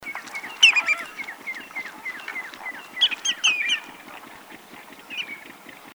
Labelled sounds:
Marsh Sandpiper (Tringa stagnatilis)
- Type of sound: flight call
- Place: Makhana, Kutch, Gujarat, India
- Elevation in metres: 130
- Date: 2015-01-18 18:29